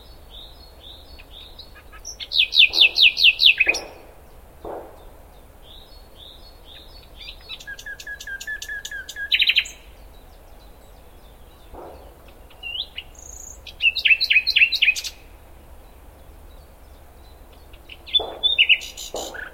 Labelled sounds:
Common Nightingale (Luscinia megarhynchos)
- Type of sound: song